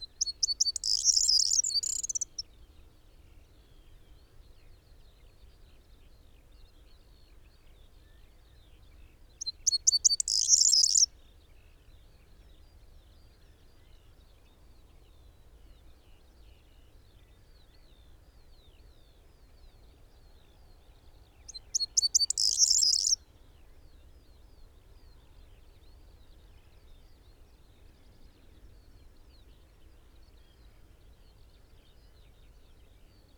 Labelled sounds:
Corn Bunting (Emberiza calandra)
- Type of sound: song